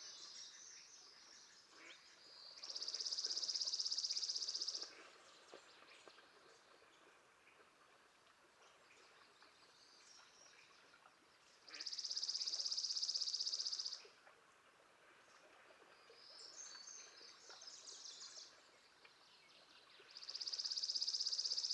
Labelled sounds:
Chipping Sparrow (Spizella passerina)
- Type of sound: song